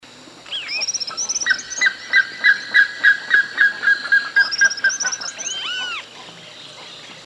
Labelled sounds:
Plumbeous Ibis (Theristicus caerulescens)
- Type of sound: duet
- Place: Rio Pixaim, Poconé, Mato Grosso, Brazil
- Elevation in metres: 120
- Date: 2004-07-10 05:57
- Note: DCB 476-12e